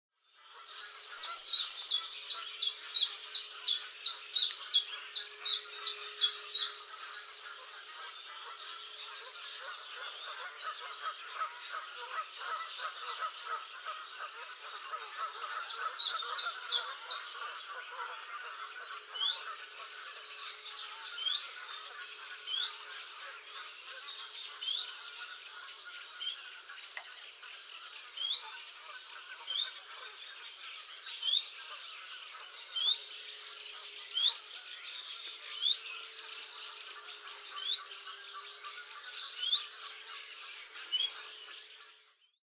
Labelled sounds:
Common Chiffchaff (Phylloscopus collybita)
- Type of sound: song
- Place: Baarle-Nassau, Baarle-Nassau, North Brabant, Netherlands
- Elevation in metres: 20
- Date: 2020-05-10 11:00